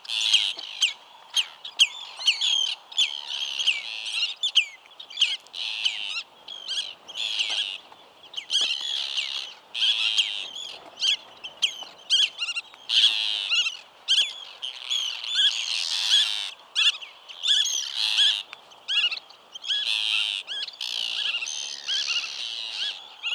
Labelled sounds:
Arctic Tern (Sterna paradisaea)